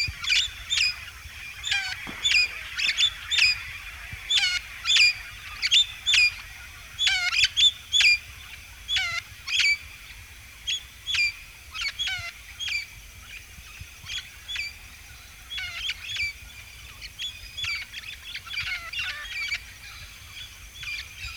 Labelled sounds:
Red-lored Amazon (Amazona autumnalis)
- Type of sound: call